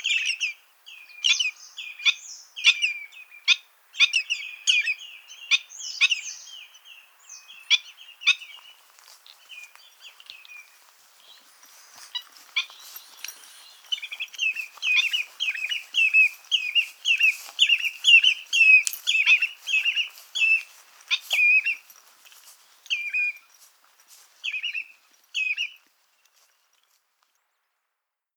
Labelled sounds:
Common Redshank (Tringa totanus)
- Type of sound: call